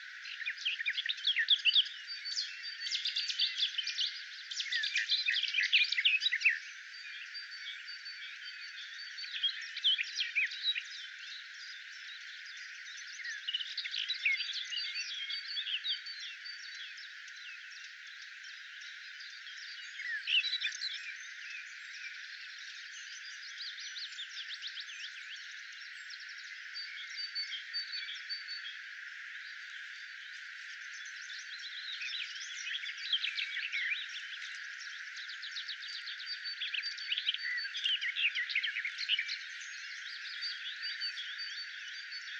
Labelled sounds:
Garden Warbler (Sylvia borin)
- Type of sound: song